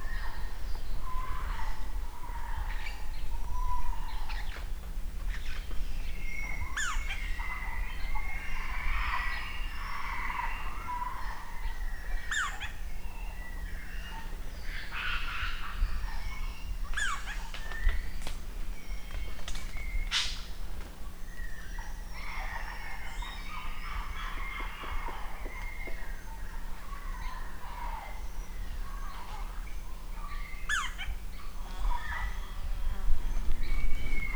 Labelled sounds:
Chestnut-colored Woodpecker (Celeus castaneus)
- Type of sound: call